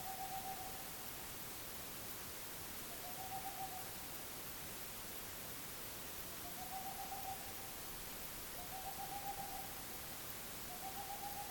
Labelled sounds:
Boreal Owl (Aegolius funereus)